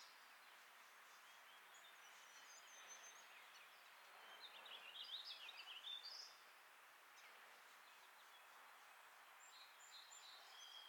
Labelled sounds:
Warbling Vireo (Vireo gilvus)
- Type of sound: song